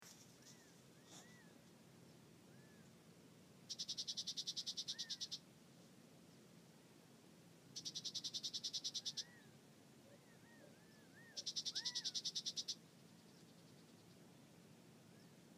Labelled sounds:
Black-tailed Gnatcatcher (Polioptila melanura)
- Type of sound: song
- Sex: male
- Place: Bullhead City, Mohave County, Arizona, United States
- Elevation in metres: 160
- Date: 2015-04-20 07:00
- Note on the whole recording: Bird was singing from the top of a mesquite in a fairly open desert area of mixed mesquite and tamarisk, actively countersinging with another BTGN heard faintly in the background. Weather was sunny and about 65F with little wind